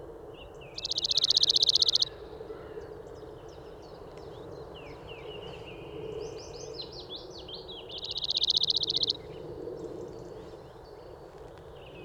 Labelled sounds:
Cirl Bunting (Emberiza cirlus)